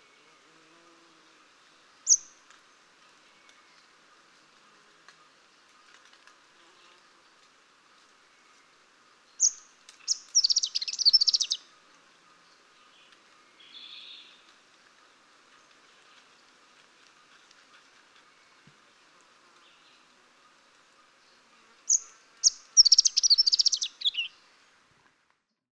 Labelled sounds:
Western Miombo Sunbird (Cinnyris gertrudis)